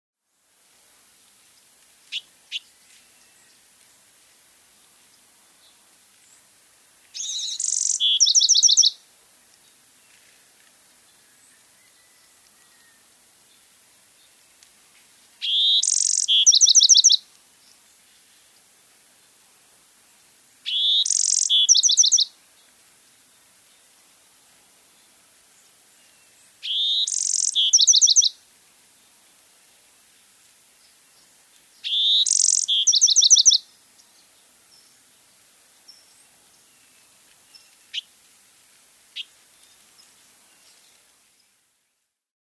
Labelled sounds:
Bewick's Wren (Thryomanes bewickii)
- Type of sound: call, song
- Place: Monument Rd and nearby trails, Tijuana River Valley, San Diego, California, United States
- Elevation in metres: 10
- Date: 2022-01-01 07:24